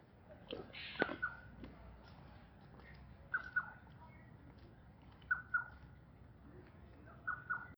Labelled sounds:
Philippine Nightjar (Caprimulgus manillensis)
- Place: Quezon City, Metro Manila, Metro Manila, Philippines
- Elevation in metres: 60
- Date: 2019-02-06 18:30
- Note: video recording converted to sound, then cleaned for noise